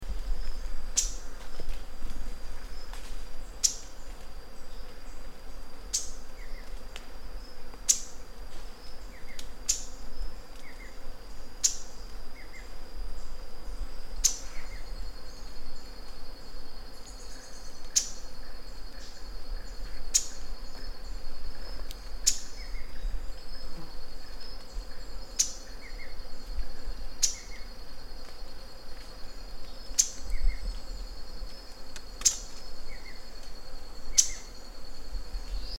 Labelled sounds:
Black-goggled Tanager (Trichothraupis melanops)
- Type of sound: call
- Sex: female
- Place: Reserva Ecológica de Guapi Açu (REGUA), RJ, Brazil
- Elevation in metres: 30
- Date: 2014-08-15 11:32
- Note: Sharp 'chik' notes from female, visually confirmed, moving through understory in advanced secondary forest about 2m off the ground, 15m from mic